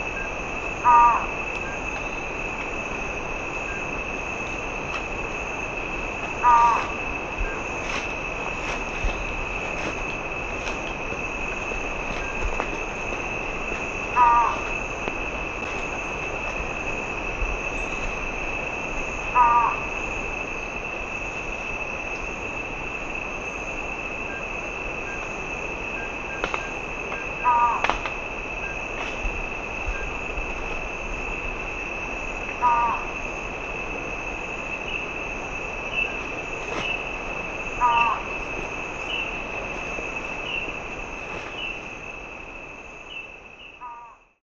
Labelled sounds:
Keel-billed Motmot (Electron carinatum)
- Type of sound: call